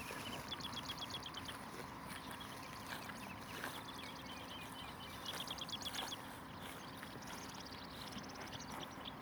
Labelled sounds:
Singing Bush Lark (Mirafra cantillans)
- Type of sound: flight call, song
- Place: Alsaruriyah, Abu ʽArish, Jazan Province, Saudi Arabia
- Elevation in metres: 30
- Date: 2024-03-09 07:30